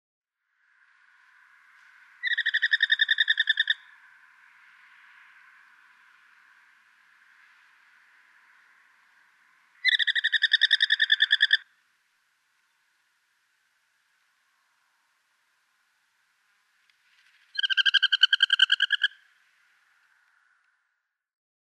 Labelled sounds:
Biddulph's Ground Jay (Podoces biddulphi)
- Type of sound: call
- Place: Semi-desert north of Ruoqiang, Xingjiang, China
- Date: 2019-07-19 20:00